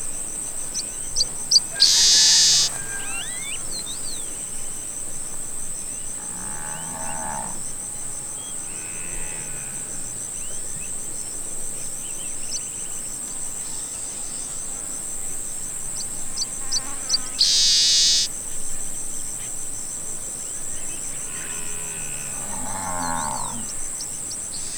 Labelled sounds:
Red-breasted Blackbird (Leistes militaris)
- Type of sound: call, song
- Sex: male
- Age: adult
- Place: Playón Rio Orteguaza - Vereda Canelos, Colombia
- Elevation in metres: 240
- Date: 2023-09-03 07:00